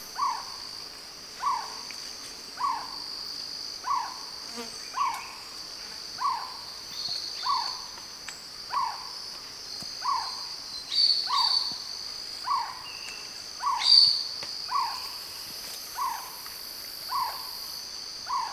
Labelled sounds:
Glittering Kingfisher (Caridonax fulgidus)
- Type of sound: call
- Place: FLores: near Puarlolo Telecom Station, Indonesia
- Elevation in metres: 950
- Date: 2014-04-24 17:18